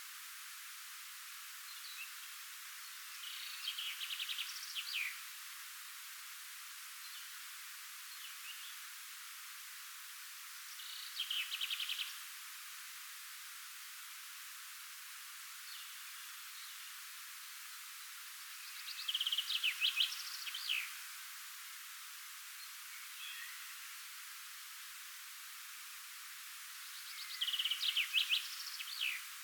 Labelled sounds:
Common Chaffinch (Fringilla coelebs)
- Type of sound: song